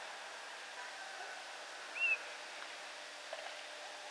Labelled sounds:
European Golden Plover (Pluvialis apricaria)
- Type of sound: flight call, nocturnal flight call
- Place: Aljarafe (near Sanlúcar la Mayor), Sevilla, Andalucía, Spain
- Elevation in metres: 140
- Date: 2023-11-22 22:30
- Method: in the hand